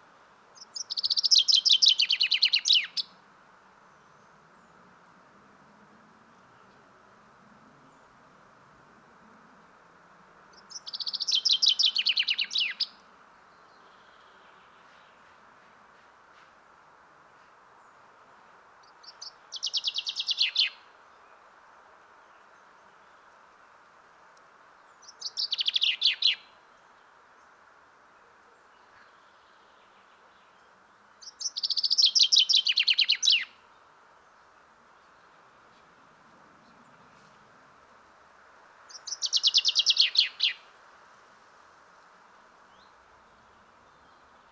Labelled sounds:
Common Chaffinch (Fringilla coelebs)